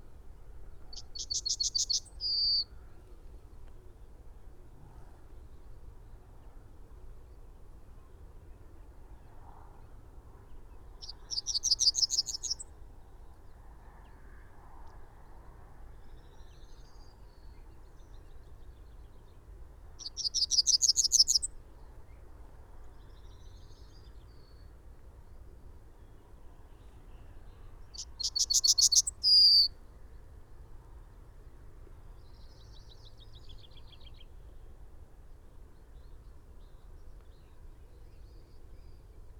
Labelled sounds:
Yellowhammer (Emberiza citrinella)
- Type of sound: song